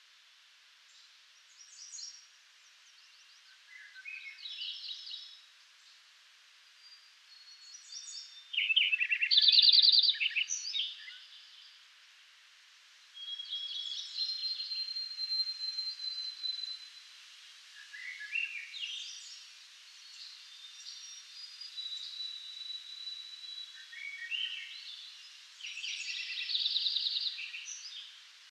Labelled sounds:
Lincoln's Sparrow (Melospiza lincolnii)
- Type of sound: song